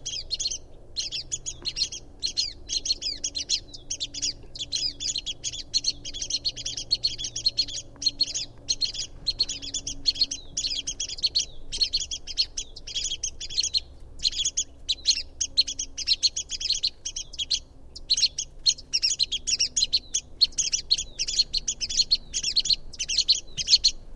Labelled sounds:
Pygmy Nuthatch (Sitta pygmaea)
- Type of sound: call